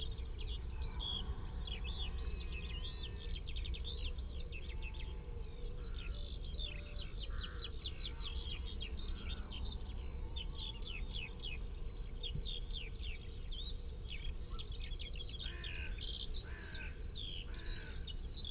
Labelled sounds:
Eurasian Skylark (Alauda arvensis)
- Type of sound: song